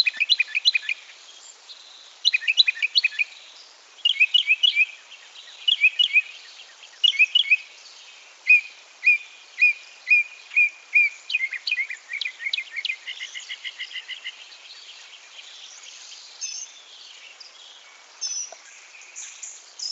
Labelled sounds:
Northern Mockingbird (Mimus polyglottos)
- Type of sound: song